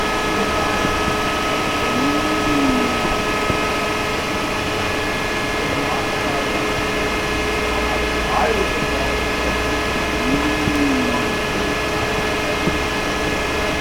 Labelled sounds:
Yellowish Imperial Pigeon (Ducula subflavescens)
- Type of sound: song
- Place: Walindi Plantation Resort, West New Britain Province, Papua New Guinea
- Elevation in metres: 0
- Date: 2015-02-14 14:00
- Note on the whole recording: Pair nesting in Casuarina about 8 meters from ground by the dive instruction classroom (hence, the human voice). Song from perched individual near nest. (This recording made before request to turn off air compressor)